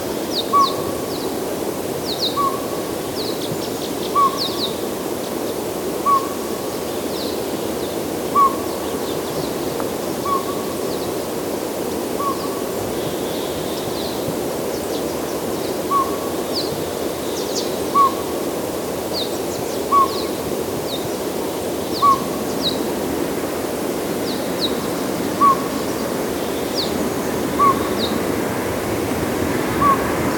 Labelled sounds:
Northern Pygmy Owl (Glaucidium californicum)
- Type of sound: song
- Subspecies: californicum
- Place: Mt. Pinos, Cuddy Valley Road mile 11.22, Kern County, California, United States
- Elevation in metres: 2300
- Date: 2018-07-14 18:08